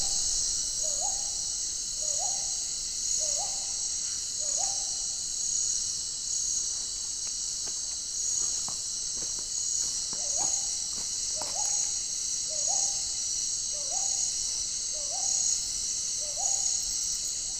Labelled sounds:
Brown Hawk-Owl (Ninox scutulata)
- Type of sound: call
- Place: Indonesia Sungai Wain Protection Forest, East Kalimantan, Borneo, Indonesia
- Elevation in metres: 50
- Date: 2010-06-01